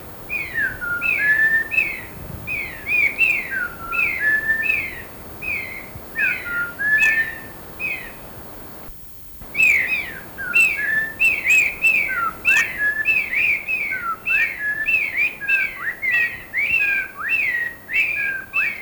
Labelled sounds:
Large Wren-Babbler (Turdinus macrodactylus)
- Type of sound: song